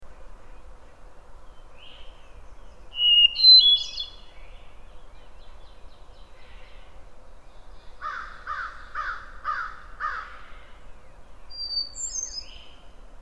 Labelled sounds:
Hermit Thrush (Catharus guttatus)
- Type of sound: song
- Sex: male
- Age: adult
- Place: Brookline, Hillsborough County, New Hampshire, United States
- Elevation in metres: 170
- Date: 2019-05-11 10:00